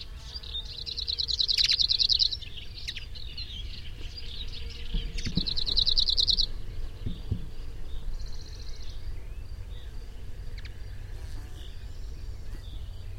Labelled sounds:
Cirl Bunting (Emberiza cirlus)
- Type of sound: song